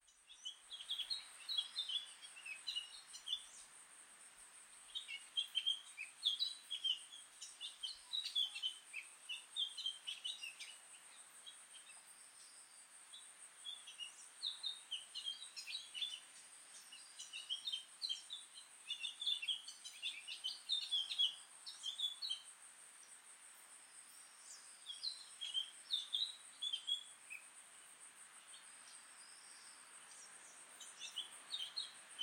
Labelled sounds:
Carmelite Sunbird (Chalcomitra fuliginosa)
- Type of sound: song
- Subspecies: aurea
- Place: Libassa Ecolodge, Margibi, Liberia
- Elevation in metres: 10
- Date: 2015-06-13 18:00